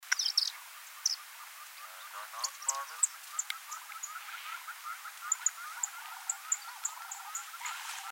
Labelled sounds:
Purple Grenadier (Granatina ianthinogaster)
- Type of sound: call, flight call
- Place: Borena, Oromia, Ethiopia
- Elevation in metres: 750
- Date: 2015-01-17 09:31